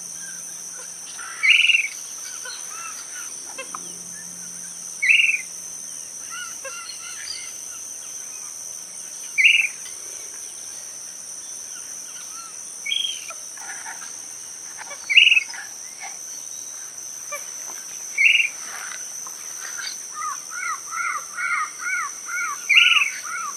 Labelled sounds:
Short-crested Flycatcher (Myiarchus ferox)
- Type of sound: song